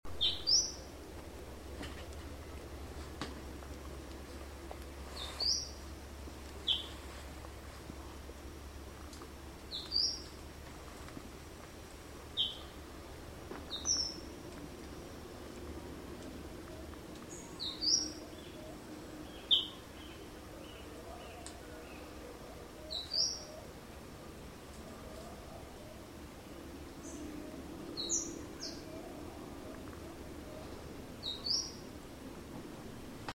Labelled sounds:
Mistletoebird (Dicaeum hirundinaceum)
- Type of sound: call
- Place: Cassowary House, Kuranda, Queensland, Australia
- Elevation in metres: 360
- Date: 2013-12-21 07:00
- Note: Calling by the house, I've been after it for ages…